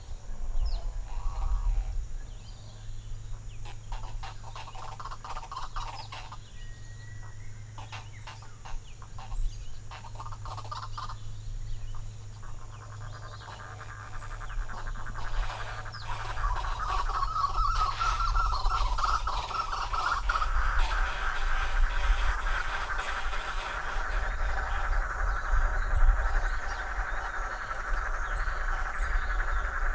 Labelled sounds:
Greater Ani (Crotophaga major)
- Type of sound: song
- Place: San Francisco Nature Reserve, Torti, Panama
- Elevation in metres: 320
- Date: 2017-05-14 07:04